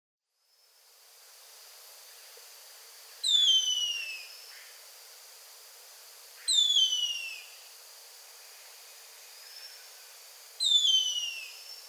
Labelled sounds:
Black-faced Hawk (Leucopternis melanops)
- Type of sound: song
- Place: Saül, French Guiana
- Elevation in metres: 220
- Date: 2014-10-25 07:42